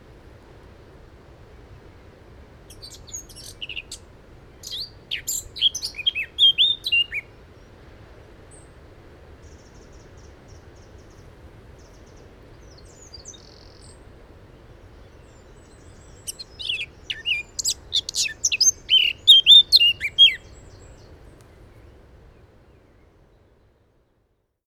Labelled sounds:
Eurasian Blackcap (Sylvia atricapilla)
- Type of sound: song